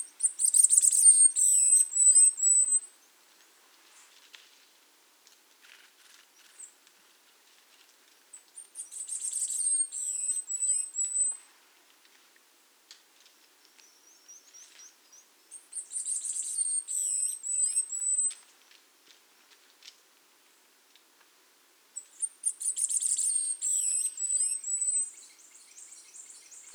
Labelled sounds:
Masked Flowerpiercer (Diglossa cyanea)
- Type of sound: song